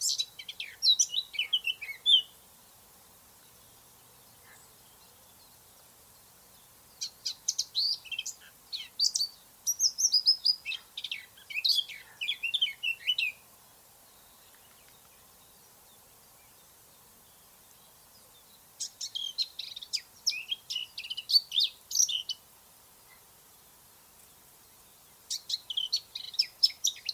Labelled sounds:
Eurasian Blackcap (Sylvia atricapilla)
- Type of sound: song